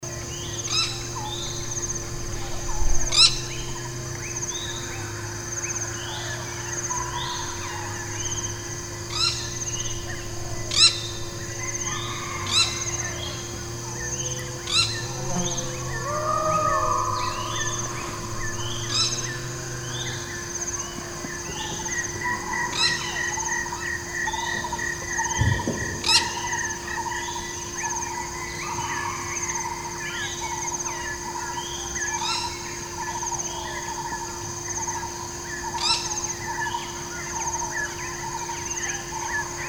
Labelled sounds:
Red-vented Barbet (Psilopogon lagrandieri)
- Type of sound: call
- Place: Cambodia Seima Biodiversity Conservation Area forest clearing along road, Cambodia
- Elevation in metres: 250
- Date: 2012-03-18 17:30